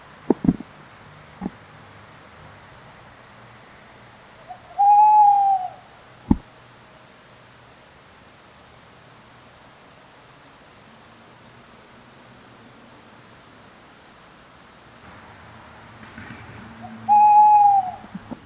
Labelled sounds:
Tawny Owl (Strix aluco)
- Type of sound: call
- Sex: male
- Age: adult
- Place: Nowy Sącz, Nowy Sącz, Małopolskie, Poland
- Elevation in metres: 300
- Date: 2021-03-18 19:30